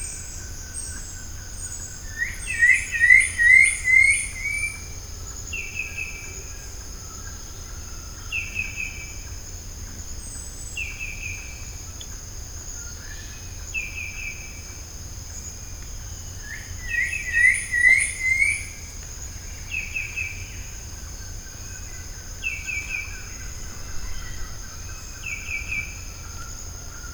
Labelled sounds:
Cocoa Woodcreeper (Xiphorhynchus susurrans)
- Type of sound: song
- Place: Pipeline Road, Soberania National Park, Panama
- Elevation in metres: 70
- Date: 2017-03-23 06:24
- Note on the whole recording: Songs at 0:00. 0:10, 0:25, 0:45, 1:03